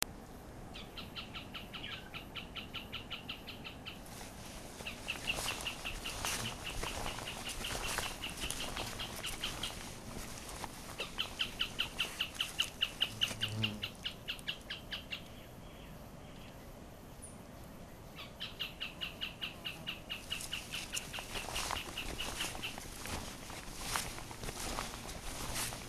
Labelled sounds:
Bolivian Tapaculo (Scytalopus bolivianus)
- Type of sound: song
- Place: Urpuma, Sandillani, PNN Cotapata, La Paz, Bolivia
- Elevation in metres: 1950
- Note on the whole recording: Continuation of previous recording